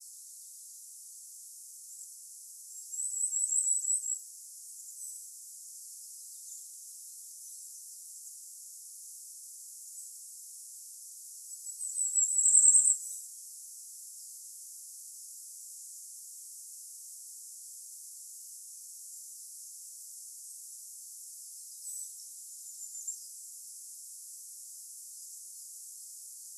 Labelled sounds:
Common Firecrest (Regulus ignicapilla)
- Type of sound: call, song
- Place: Neuburg-Schrobenhausen (near Neuburg), Oberbayern, Bayern, Germany
- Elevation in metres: 380
- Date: 2015-03-21 07:30
- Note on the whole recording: at rim of mixed forest in an 'snag-tree area'-- sound was trapped! ..."Vielen Dank an Maximilian R.!! -der meinen recorder Vorort Brachte"